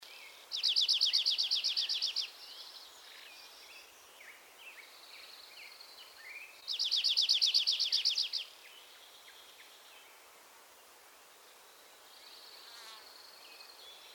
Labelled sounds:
Dark-eyed Junco (Junco hyemalis)
- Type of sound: song
- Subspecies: thurberi
- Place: Hunter Mountain, Death Valley National Park, Inyo County, United States
- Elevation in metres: 2000
- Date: 2000-05-21 10:45